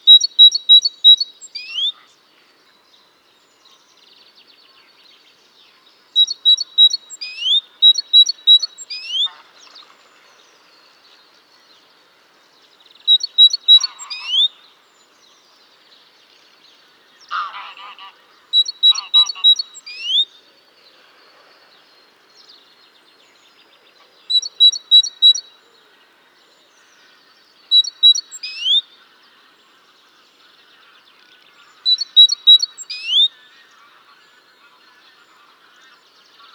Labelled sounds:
Great Tit (Parus major)
- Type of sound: song